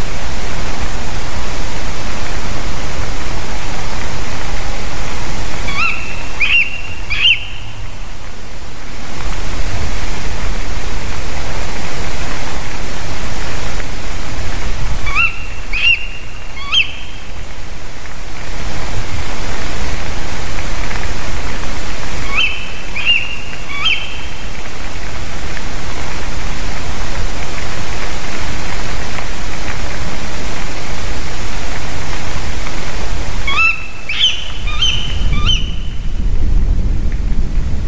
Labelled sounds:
Tawny Owl (Strix aluco)
- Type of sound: call